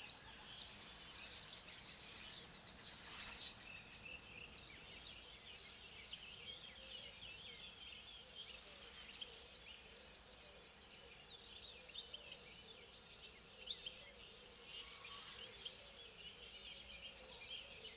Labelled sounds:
Common Swift (Apus apus)
- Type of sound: flight call